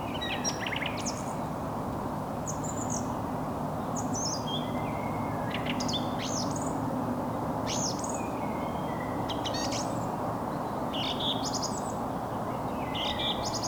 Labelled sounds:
Song Thrush (Turdus philomelos)
- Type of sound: song